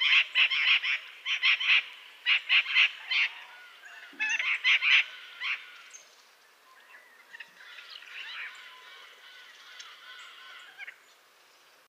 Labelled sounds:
White-fronted Amazon (Amazona albifrons)
- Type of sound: call